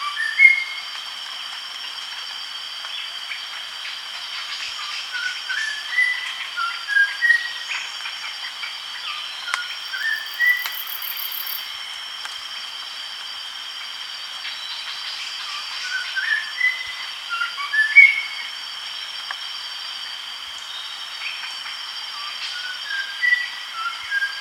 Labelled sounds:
Sooty Ant Tanager (Habia gutturalis)
- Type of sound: song